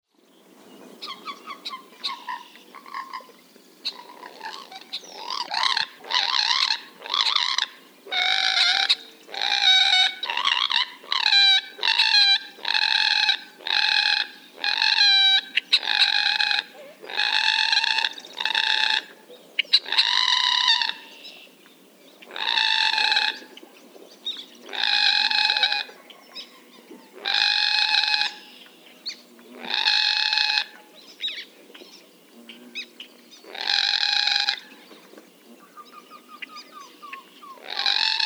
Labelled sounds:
Common Gallinule (Gallinula galeata)
- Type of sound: alarm call, call
- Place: Baie-du-Febvre, Nicolet-Yamaska, Québec, Canada
- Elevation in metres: 10
- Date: 2015-07-04 07:30
- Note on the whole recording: Presumably calling from nest after flying to hide in the vegetation (same individual as in XC256295). Habitat: marsh, shrubland, field